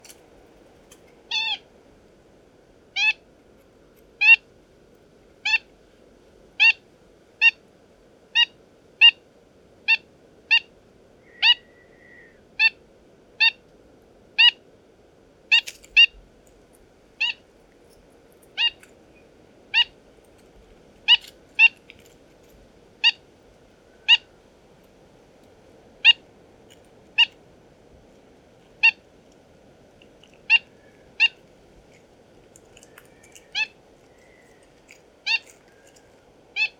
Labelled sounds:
Tuamotu Sandpiper (Prosobonia parvirostris)
- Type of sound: alarm call
- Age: adult
- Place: Tuamotus Islands, The Tuamotu and Gambier Islands, France
- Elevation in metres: 0
- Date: 2021-01-23 11:00
- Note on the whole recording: a bird walk at good distance and come around me. A nest was probably present in the area